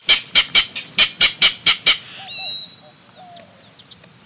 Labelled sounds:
Ridgway's Rail (Rallus obsoletus)
- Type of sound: call
- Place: Manzanillo Airport Marshes, Colima, Mexico
- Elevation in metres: 0
- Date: 2002-03-27 18:00
- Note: ID certainty 90%. (Archiv. tape 143 side A track 16 seq. A)